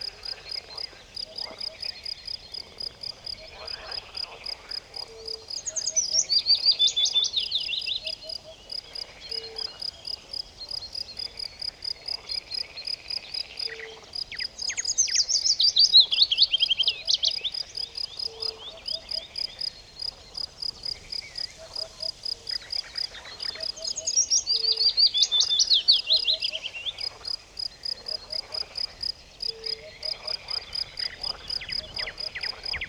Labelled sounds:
Willow Warbler (Phylloscopus trochilus)
- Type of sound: song